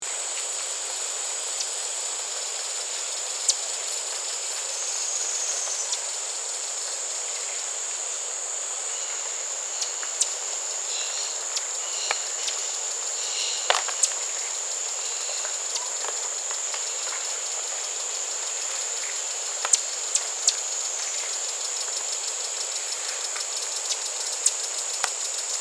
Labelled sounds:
Yellow-bellied Tanager (Ixothraupis xanthogastra)
- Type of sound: call
- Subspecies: xanthogastra
- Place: Yasuní Research Station, Parque Nacional Yasuní, Orellana, Ecuador
- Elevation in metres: 280
- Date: 2008-01-08 14:00
- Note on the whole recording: very quiet calls given by a pair of birds independent of a flock